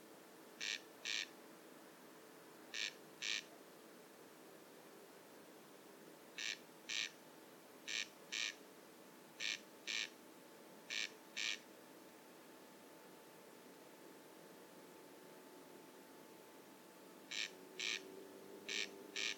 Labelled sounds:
Corn Crake (Crex crex)
- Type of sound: song